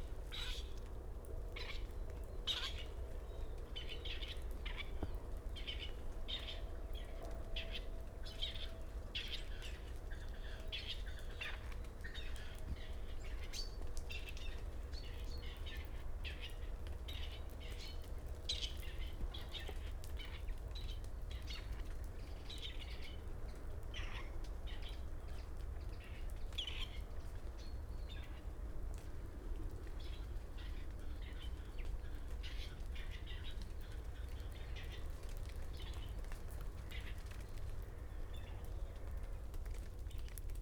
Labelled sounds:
Grey Partridge (Perdix perdix)
- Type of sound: call